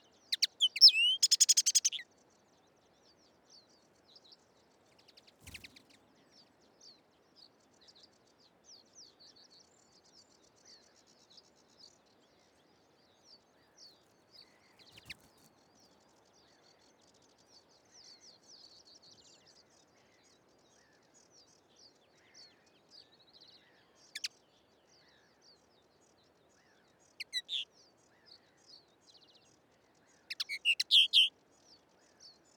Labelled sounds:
Common Linnet (Linaria cannabina)
- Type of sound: song